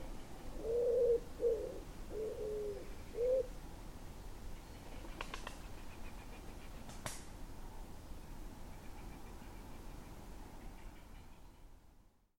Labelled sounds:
Common Wood Pigeon (Columba palumbus)
- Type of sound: wing clapping
- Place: Crawfordsburn, North Down, Northern Ireland, United Kingdom
- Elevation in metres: 40
- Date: 2014-07-06 07:00
- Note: This recording starts with the opening (4 note) stanza of Woodpigeon coos but the bird then stops short and flies away (it quits after delivering the first note in the next verse). Listen to XC193757, XC193878 and XC193888 for full calling sequences. Woodpigeons are noisy in flight but fliers that are not startled make much less noise and may not generate wing claps. This bird was disturbed - presumably by my presence. At other times wing claps are used during display